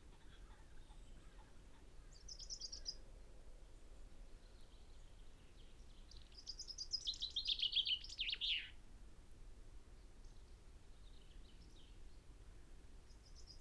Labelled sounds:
Common Chaffinch (Fringilla coelebs)